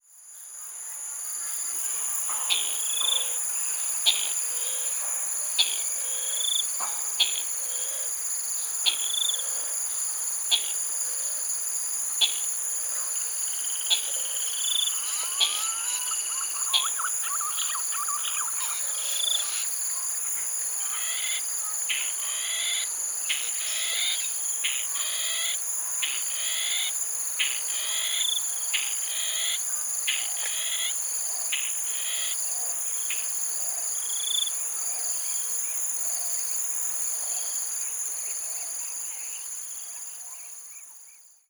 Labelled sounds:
Slaty-breasted Rail (Lewinia striata)
- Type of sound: song
- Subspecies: gularis
- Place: Bukit Gombak Park Community Garden (near Singapore), Singapore
- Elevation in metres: 40
- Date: 2023-10-22 18:30